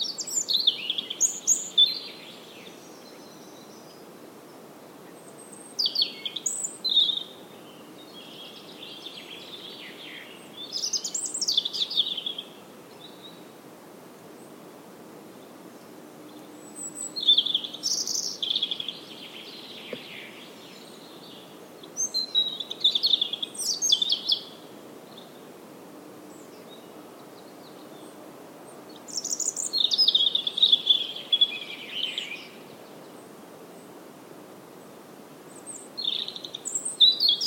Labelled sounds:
European Robin (Erithacus rubecula)
- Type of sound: song